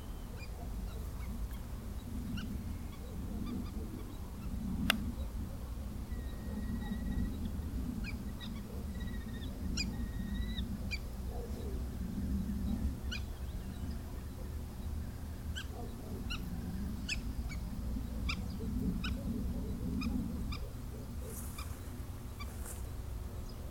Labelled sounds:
Aplomado Falcon (Falco femoralis)
- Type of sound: call